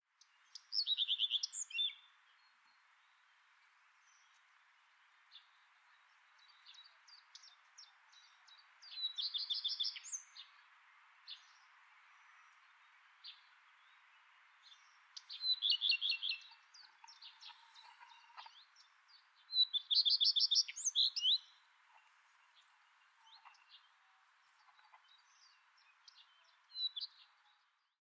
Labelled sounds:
Common Redstart (Phoenicurus phoenicurus)
- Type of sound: song
- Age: adult
- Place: Głogów (near Ruszowice), głogowski, Województwo dolnośląskie, Poland
- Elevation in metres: 100
- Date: 2023-05-03 12:00
- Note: garden